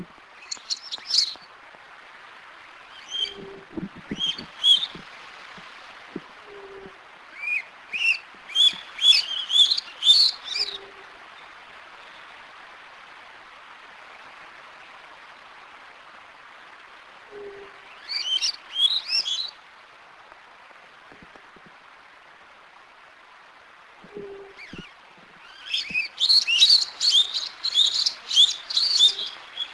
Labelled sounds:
White-collared Swift (Streptoprocne zonaris)
- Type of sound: call
- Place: Altamira, Bolívar, Barinas, Venezuela
- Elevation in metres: 700
- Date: 2003-03-14 00:00